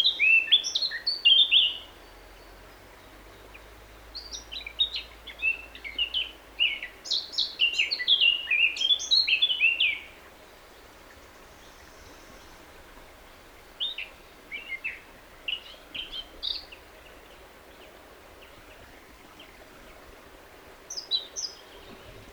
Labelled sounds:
Eurasian Blackcap (Sylvia atricapilla)
- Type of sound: song